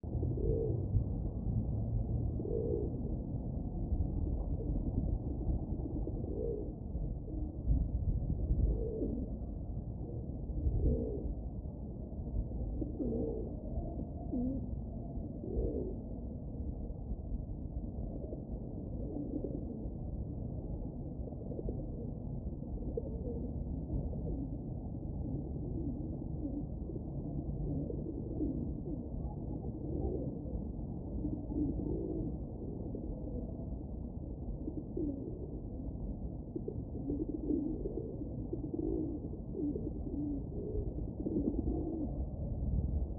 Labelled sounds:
Rock Dove (Columba livia)
- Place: Company's Garden, City of Cape Town (near Cape Town), City of Cape Town Metropolitan Municipality, Western Cape, South Africa
- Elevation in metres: 30
- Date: 2023-12-17 12:30